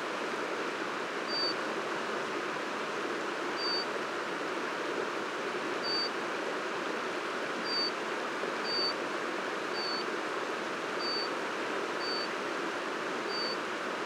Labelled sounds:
Plumbeous Water Redstart (Phoenicurus fuliginosus)
- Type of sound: call